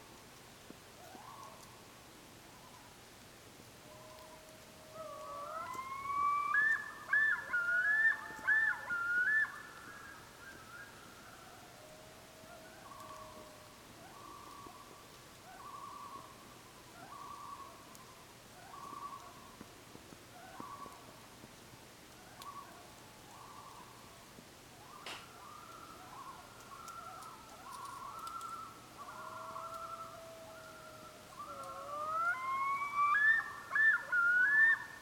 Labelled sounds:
Common Loon (Gavia immer)
- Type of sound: call